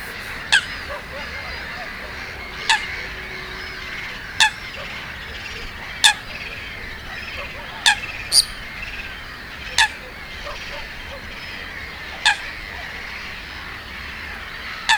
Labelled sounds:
Eurasian Coot (Fulica atra)